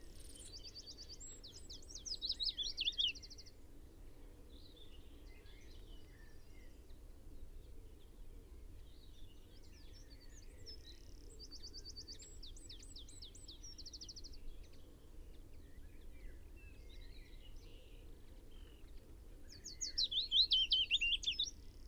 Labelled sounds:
Willow Warbler (Phylloscopus trochilus)
- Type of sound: song